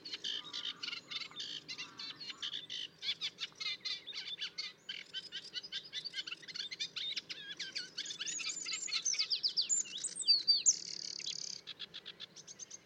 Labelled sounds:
Eurasian Reed Warbler (Acrocephalus scirpaceus)
- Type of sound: song
- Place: Cahore Marsh, Ireland
- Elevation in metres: 0
- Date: 2022-05-06 20:30